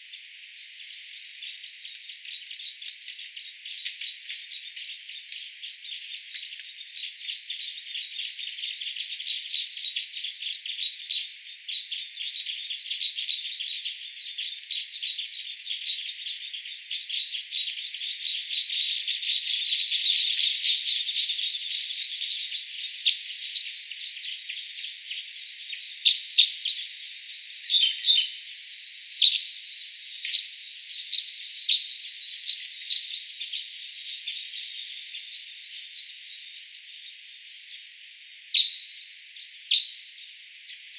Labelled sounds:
Red Crossbill (Loxia curvirostra)
- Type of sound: song